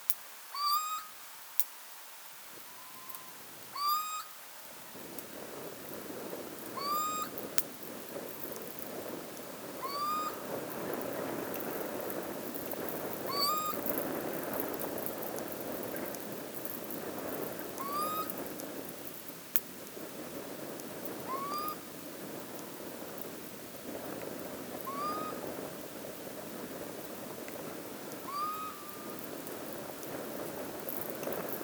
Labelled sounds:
Little Owl (Athene noctua)